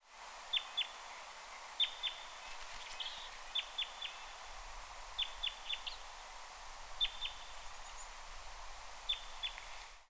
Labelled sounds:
Red Crossbill (Loxia curvirostra)
- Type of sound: flight call
- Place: Bryce Canyon City, Garfield County, Utah, United States
- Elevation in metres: 2400
- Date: 2024-04-15 09:09